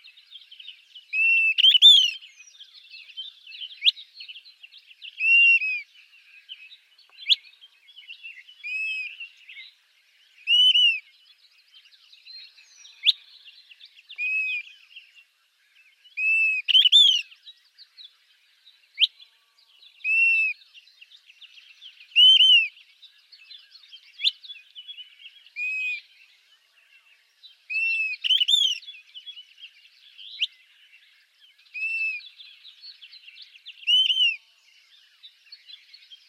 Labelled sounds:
Dusky-capped Flycatcher (Myiarchus tuberculifer)
- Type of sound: dawn song